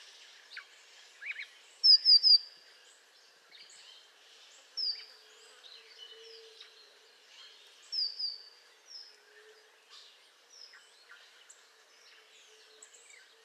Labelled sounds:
Rufous-backed Thrush (Turdus rufopalliatus)